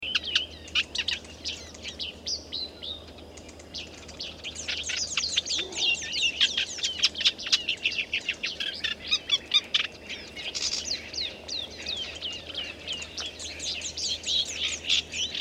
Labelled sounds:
African Reed Warbler (Acrocephalus baeticatus)
- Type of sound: song
- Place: Kruger Park, Ehlanzeni, Mpumalanga, South Africa
- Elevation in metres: 320
- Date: 2019-07-10 08:30
- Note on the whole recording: Part of a recording made next to a reedbed on the banks of the Olifants River in Balule Game Reserve. A Chacma Baboon gives a single back near the beginning and the Red-faced Cisticola competes loudly with the warbler during the recording. The warbler was singing at a height of 1-2 m from the ground and moving around the reedbed on a regular basis during the whole 20 minute recording